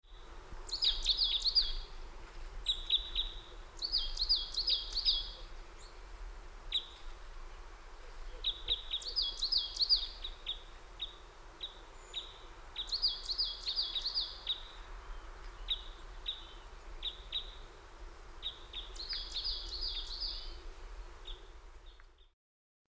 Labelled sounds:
Coal Tit (Periparus ater)
- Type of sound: song
- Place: Gmina Lipowiec Kościelny, mławski, mazowieckie, Poland
- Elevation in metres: 170
- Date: 2017-03-08 07:00